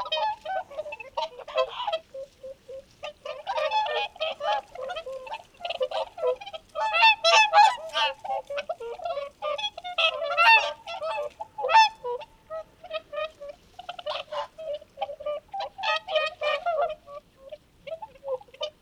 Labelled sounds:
Whooper Swan (Cygnus cygnus)
- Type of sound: call